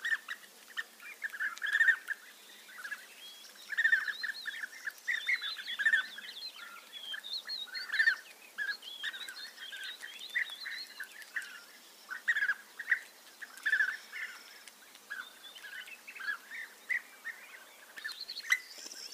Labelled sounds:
European Bee-eater (Merops apiaster)